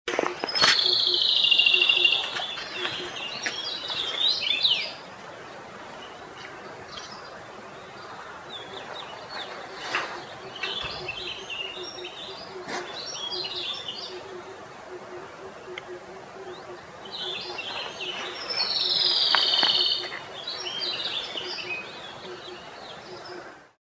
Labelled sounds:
Rufous-tailed Robin (Larvivora sibilans)
- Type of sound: song
- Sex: male
- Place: Yelizovsky District, Kamchatka Krai, Russian Federation
- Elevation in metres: 260
- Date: 2019-06-27 06:30
- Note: Only two times the song with long interval between